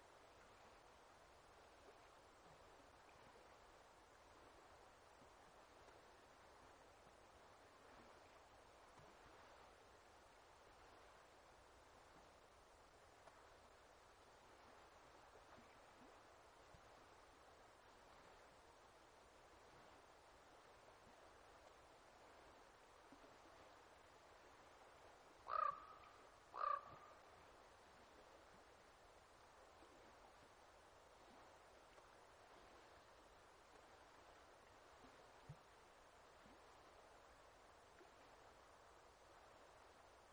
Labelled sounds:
Northern Raven (Corvus corax)
- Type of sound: call